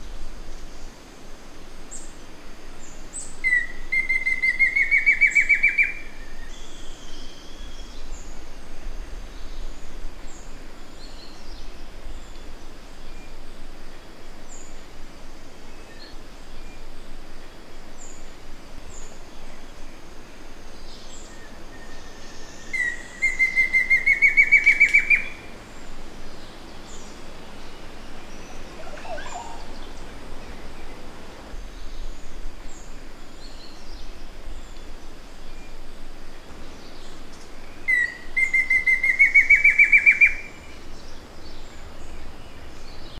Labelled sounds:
Mayan Antthrush (Formicarius moniliger)
- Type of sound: song